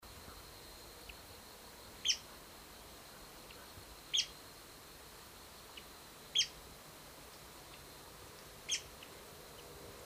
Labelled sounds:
Many-colored Rush Tyrant (Tachuris rubrigastra)
- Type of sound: call
- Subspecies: rubrigastra
- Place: Las Mellizas Wetland, Los Angeles, Chile
- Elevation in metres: 300
- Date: 2010-02-26 17:00
- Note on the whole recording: Chilean name: Siete Colores